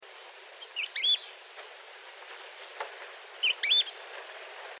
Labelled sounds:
Sooty-fronted Spinetail (Synallaxis frontalis)
- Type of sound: song
- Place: Santa Terezinha do Tocantins, State of Tocantins, Brazil
- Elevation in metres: 400
- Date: 2009-05-13 08:00